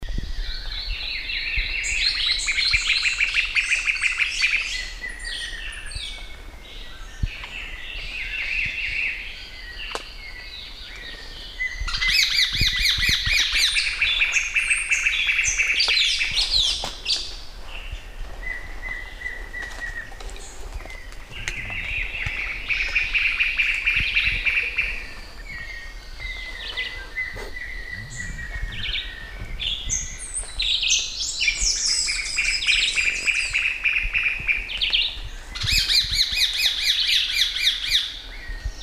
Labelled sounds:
White-collared Foliage-gleaner (Anabazenops fuscus)
- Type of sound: call, song
- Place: São Luiz do Paraitinga, São Paulo, Brazil
- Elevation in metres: 1000
- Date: 2011-11-04 07:30